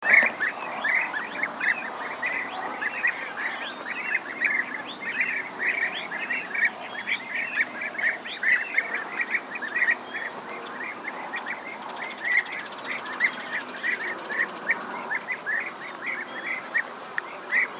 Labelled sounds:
European Bee-eater (Merops apiaster)
- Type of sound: flight call
- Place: Benfontijn Gamereserve, Lejweleputswa, Free State, South Africa
- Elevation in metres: 1200
- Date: 2013-01-18